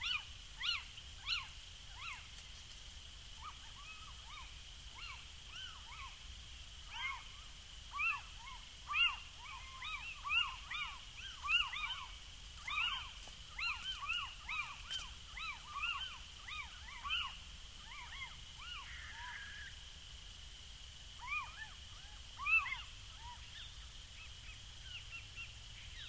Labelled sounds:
Little Owl (Athene noctua)